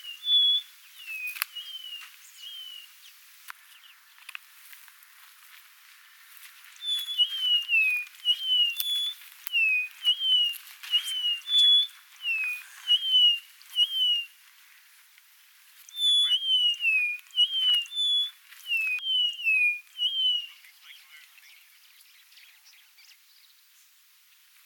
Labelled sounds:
Rosy-patched Bushshrike (Telophorus cruentus)
- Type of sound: song